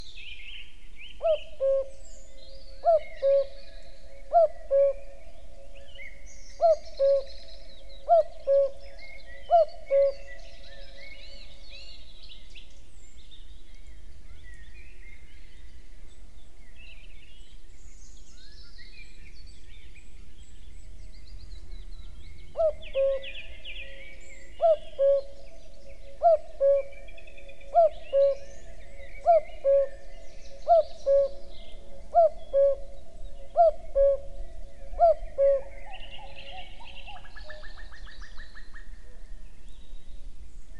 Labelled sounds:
Common Cuckoo (Cuculus canorus)
- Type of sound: call, song
- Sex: female, male
- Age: adult
- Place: Bishops Wood, near Chipnall, Shropshire/Staffordshire, England, United Kingdom
- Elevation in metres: 140
- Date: 2020-05-11 21:00